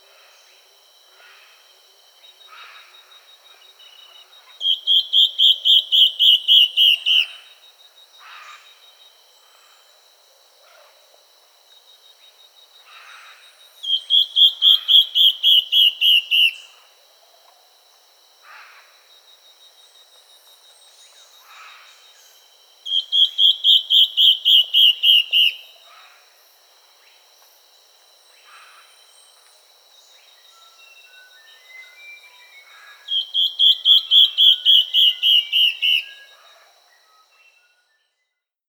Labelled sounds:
Black-faced Antbird (Myrmoborus myotherinus)
- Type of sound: song